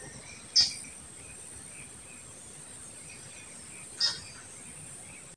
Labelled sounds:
Olive Sunbird (Cyanomitra olivacea)
- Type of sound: call
- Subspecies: granti
- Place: Pemba North, Ngezi Forest edge., Tanzania
- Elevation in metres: 40
- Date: 2021-03-15 05:45